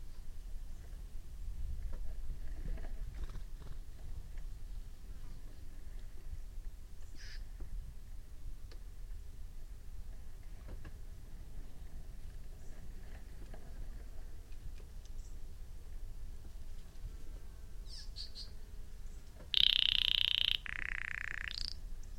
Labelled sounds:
Green Jay (Cyanocorax luxuosus)